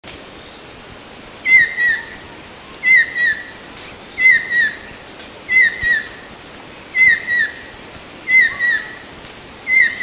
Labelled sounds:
Stork-billed Kingfisher (Pelargopsis capensis)
- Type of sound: song
- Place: Taman Negara National Park Malaysia (near Kuala Tahan), Pahang, Malaysia
- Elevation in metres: 80
- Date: 1984-05-01 17:45
- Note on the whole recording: One high in tree above Tembeling river